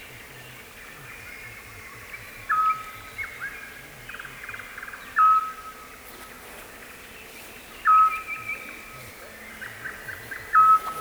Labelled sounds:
Eurasian Scops Owl (Otus scops)
- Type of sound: song